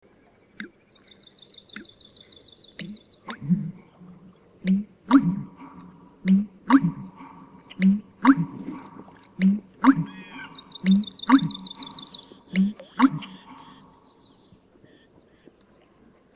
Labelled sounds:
American Bittern (Botaurus lentiginosus)
- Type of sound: song
- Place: Algonquin Provincial Park, Ontario, Canada
- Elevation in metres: 180
- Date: 2010-05-17